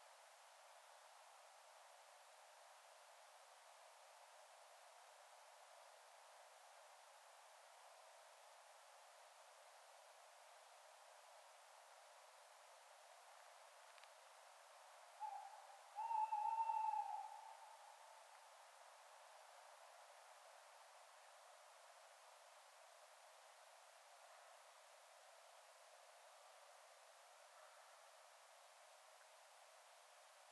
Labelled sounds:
Tawny Owl (Strix aluco)
- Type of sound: song